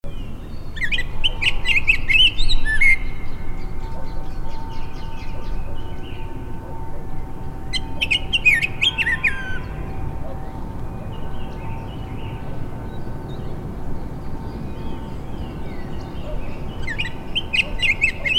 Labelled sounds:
Black-backed Grosbeak (Pheucticus aureoventris)
- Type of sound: song
- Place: Boyacá, Boyacá, Colombia
- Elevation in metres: 2500
- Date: 2018-07-01 06:40